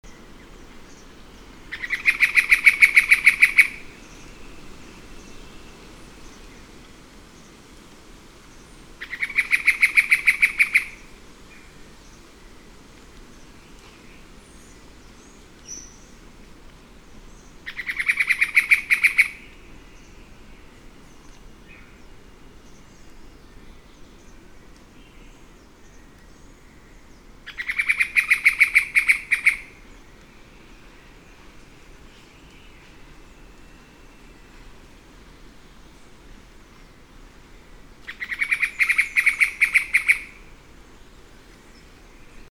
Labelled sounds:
White-collared Foliage-gleaner (Anabazenops fuscus)
- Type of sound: song
- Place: Boa Nova, BA - wet forest, Brazil
- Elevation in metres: 700
- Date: 2001-11-08 14:33